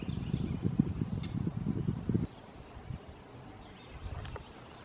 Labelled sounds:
Prairie Warbler (Setophaga discolor)
- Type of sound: song
- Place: San Francisco Peninsula (near San Gregorio), San Mateo County, California, United States
- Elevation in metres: 20
- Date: 2020-06-12 09:00
- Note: Extracted from video